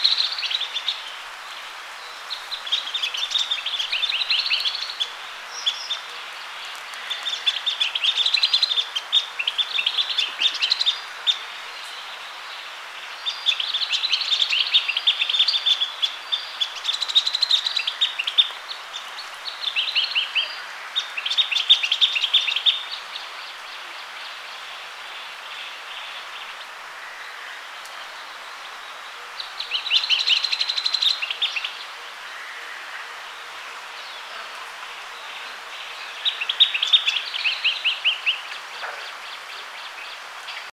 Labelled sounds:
Black-headed Apalis (Apalis melanocephala)
- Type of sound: song
- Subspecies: adjacens
- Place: Zomba Plateau, Southern Region, Malawi
- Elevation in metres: 1500
- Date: 2015-12-08 07:08